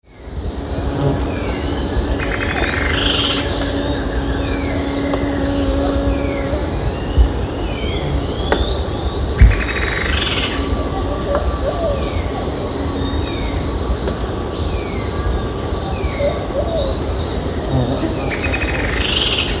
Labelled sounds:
Rusty-winged Antwren (Herpsilochmus frater)
- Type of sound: song
- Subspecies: frater
- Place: Morona-Santiago: e-slope Cord. de Cutucú: Uuntsuants, Ecuador
- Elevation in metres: 1025
- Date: 2002-01-26 07:35